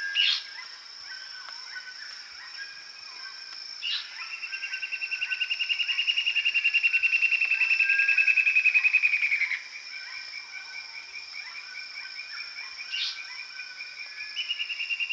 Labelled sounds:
White-browed Antbird (Myrmoborus leucophrys)